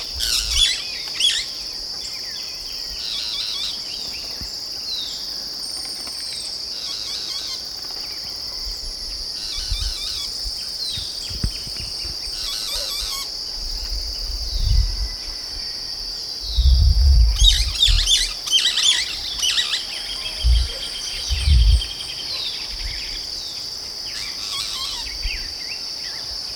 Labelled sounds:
Boat-billed Flycatcher (Megarynchus pitangua)